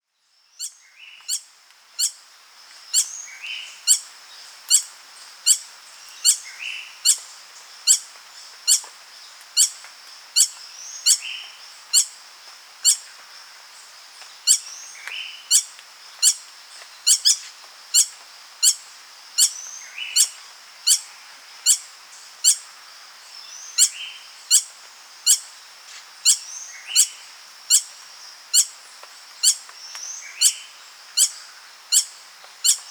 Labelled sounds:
Green Hermit (Phaethornis guy)
- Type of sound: call
- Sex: female
- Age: adult
- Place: Hotel Tinamú Birding Nature Reserve, Colombia
- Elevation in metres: 1200
- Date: 2022-07-09 07:55